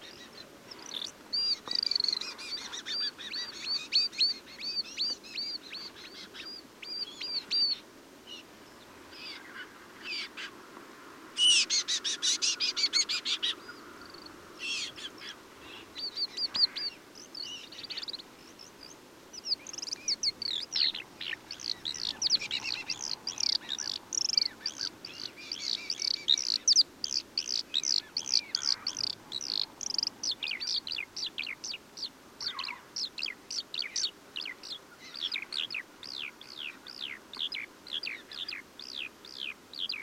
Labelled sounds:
Ground Tit (Pseudopodoces humilis)